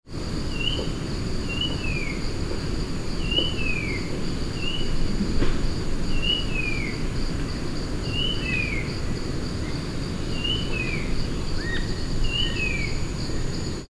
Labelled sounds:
Puff-throated Babbler (Pellorneum ruficeps)
- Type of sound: call
- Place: Paya Wa east transect, Alaungdaw Kathapa National Park, Myanmar
- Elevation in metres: 530
- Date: 2006-09-12 07:59